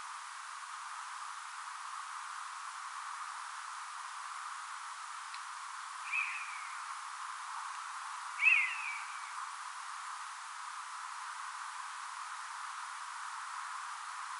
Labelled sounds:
Eurasian Jay (Garrulus glandarius)
- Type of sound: call